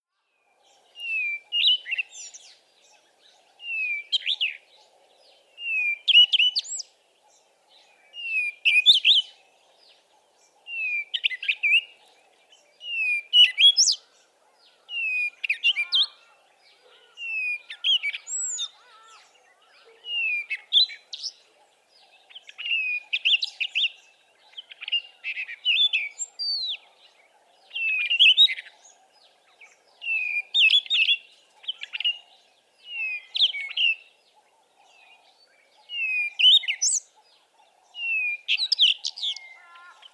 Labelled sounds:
Cape Robin-Chat (Cossypha caffra)
- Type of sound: song
- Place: Langenhoven Park, Bloemfontein, Motheo, Free State, South Africa
- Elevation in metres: 1400
- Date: 2013-09-07 07:15
- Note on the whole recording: Bird singing from thicket at edge of suburban garden. Recording modified slightly, using high pass filtering, as well as slight amplification